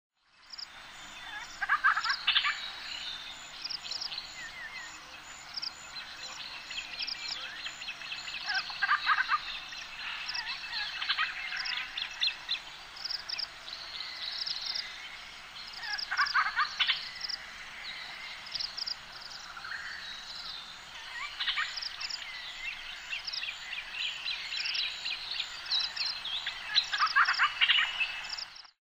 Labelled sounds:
Simple Greenbul (Chlorocichla simplex)